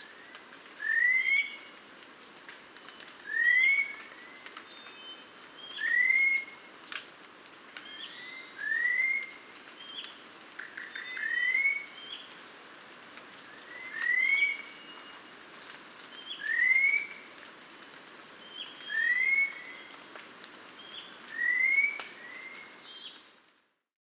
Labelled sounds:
Ruddy-capped Nightingale-Thrush (Catharus frantzii)
- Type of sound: call